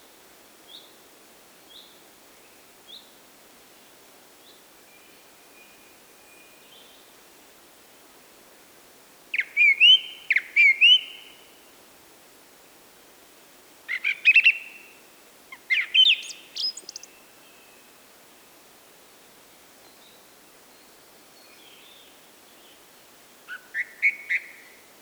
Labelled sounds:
Song Thrush (Turdus philomelos)
- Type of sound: song